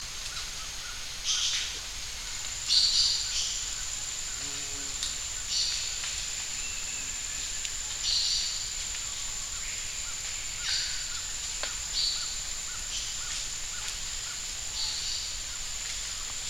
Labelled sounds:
White-bellied Parrot (Pionites leucogaster)
- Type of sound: call
- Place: Rio Cristalino Jungle Lodge, Mato Grosso, Brazil
- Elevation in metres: 200
- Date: 2005-07-23 09:00
- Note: ID certainty 90%. (Archiv. tape 373 side B track 27 seq. C)